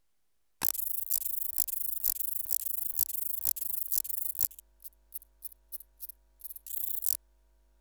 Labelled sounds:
Stauroderus scalaris
- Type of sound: calling song
- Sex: male
- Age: adult
- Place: Drome, W of Col de la Croix Haute, France
- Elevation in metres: 1350
- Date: 1995-08-26 15:00
- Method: studio recording
- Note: mic att., ind.2, in achtergrond (R) ind.1, brom, 30,1°C, setting:2, social: mm